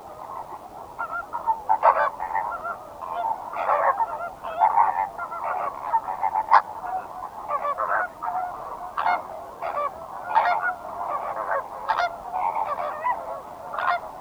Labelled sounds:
Greater Flamingo (Phoenicopterus roseus)
- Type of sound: call